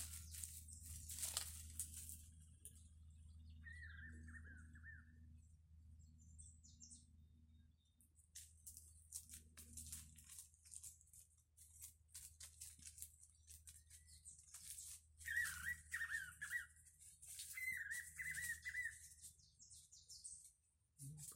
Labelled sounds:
Caatinga Puffbird (Nystalus maculatus)
- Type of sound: duet